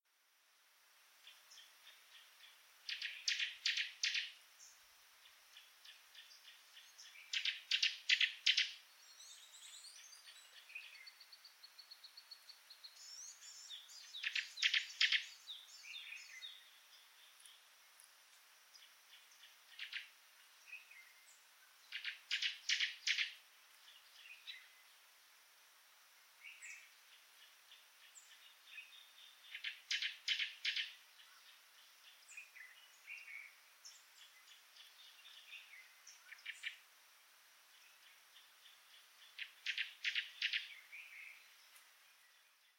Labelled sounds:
Grey-backed Camaroptera (Camaroptera brevicaudata)
- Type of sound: song
- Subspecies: aschani
- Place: Maruri, Nairobi, Kenya
- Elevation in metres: 1600
- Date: 2015-12-10 07:30